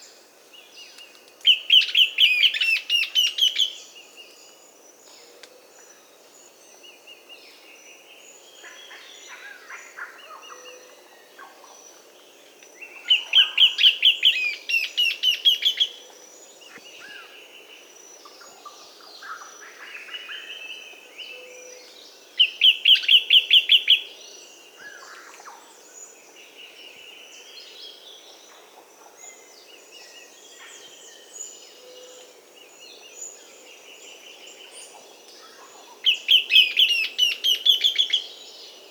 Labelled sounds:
Dusky Antbird (Cercomacroides tyrannina)
- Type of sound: song
- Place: Gamboa, Colon province, Panama
- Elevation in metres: 30
- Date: 2019-01-30 09:30